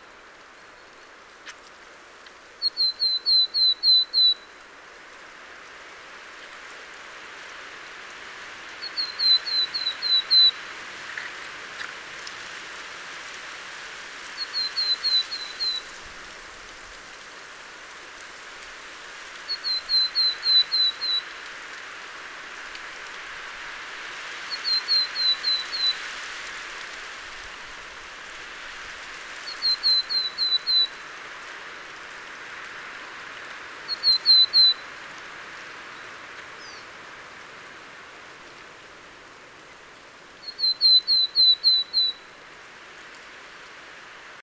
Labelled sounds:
Willow Tit (Poecile montanus)
- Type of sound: song